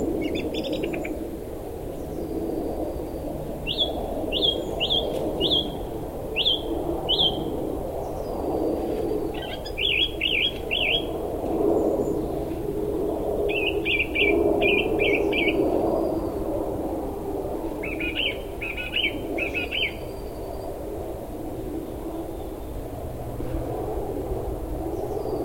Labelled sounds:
Song Thrush (Turdus philomelos)
- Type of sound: song